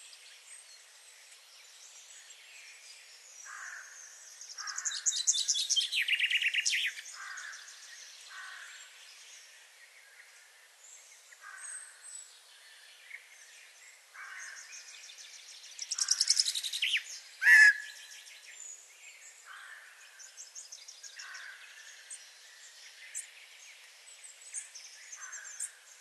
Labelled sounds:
Greater Spotted Eagle (Clanga clanga)
- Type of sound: call